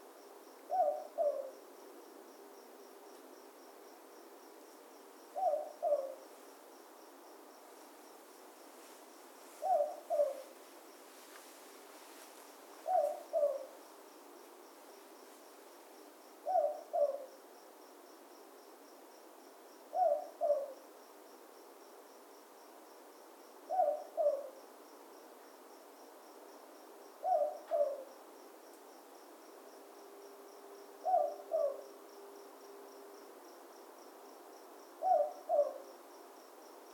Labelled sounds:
Australian Boobook (Ninox boobook)
- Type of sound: call